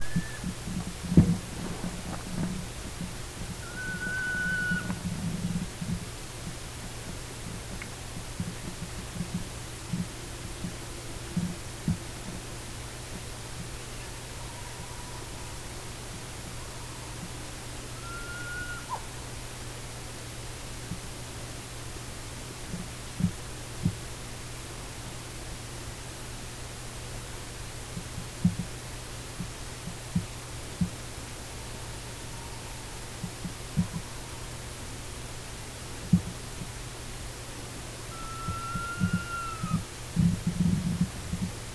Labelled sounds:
Northern Saw-whet Owl (Aegolius acadicus)
- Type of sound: call
- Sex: male
- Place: Big Santa Anita Canyon, San Gabriel Mountains, Los Angeles County, California, United States
- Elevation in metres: 600
- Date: 2017-01-03 19:04
- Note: Wails in response to playback. Recorded in a deep canyon with canyon live oak, coast live oak, bigleaf maple, and California bay. Equipment: Sony PCM-M10 recorder, Sennheiser ME62 microphone, and a Telinga 22 inch parabola. Edits to the file: cropped at the end and amplified by 25 dB. The low cut filter on the microphone was off